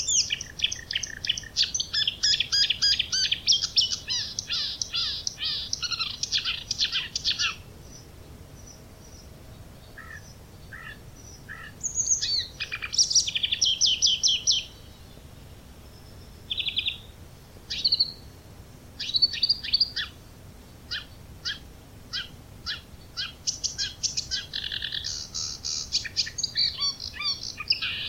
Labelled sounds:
Marsh Warbler (Acrocephalus palustris)
- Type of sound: song